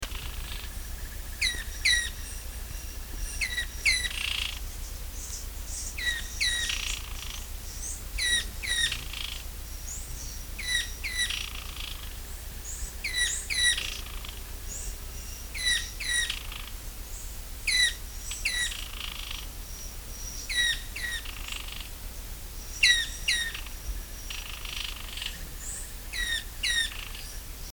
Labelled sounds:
Eastern Woodhaunter (Automolus subulatus)
- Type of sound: song
- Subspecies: subulatus
- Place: Brazil Mato Grosso; Rio Teles Pires, near Rio Cristalino, Brazil
- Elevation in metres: 240
- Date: 2004-05-23